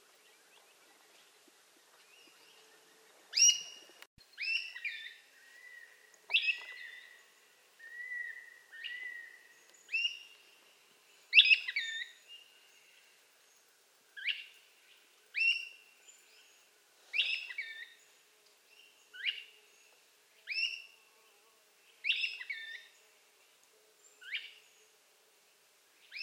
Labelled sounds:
Nutting's Flycatcher (Myiarchus nuttingi)